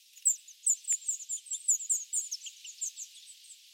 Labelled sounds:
Pardusco (Nephelornis oneilli)
- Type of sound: call
- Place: Huánuco: Bosque Unchog, Peru
- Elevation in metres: 3600
- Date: 2015-06-11 10:00